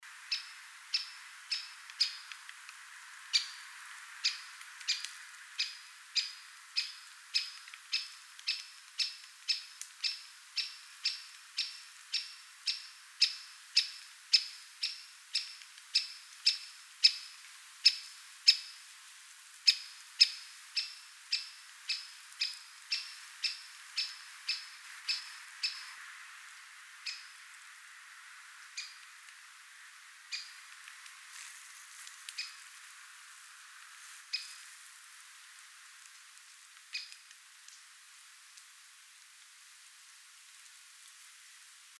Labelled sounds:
Great Spotted Woodpecker (Dendrocopos major)
- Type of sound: call, drumming
- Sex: female, male
- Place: Castricum, Castricum, Noord-Holland, Netherlands
- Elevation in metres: 20
- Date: 2013-02-08 10:00